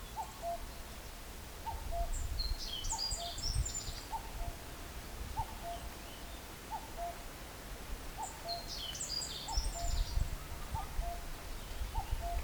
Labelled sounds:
Black-faced Bunting (Emberiza spodocephala)